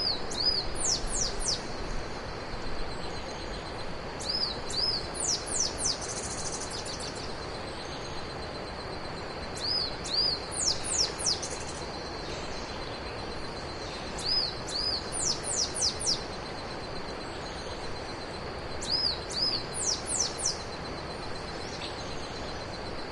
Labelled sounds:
Tricolored Brushfinch (Atlapetes tricolor)
- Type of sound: song